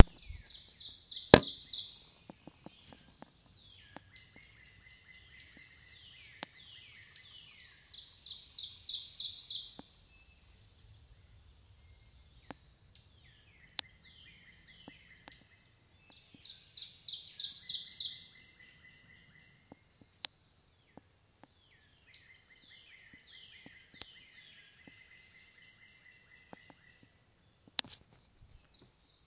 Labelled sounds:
Ovenbird (Seiurus aurocapilla)
- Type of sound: call, song
- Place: Indiana (near Osgood), Ripley County, Indiana, United States
- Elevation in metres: 240
- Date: 2017-07-09 10:00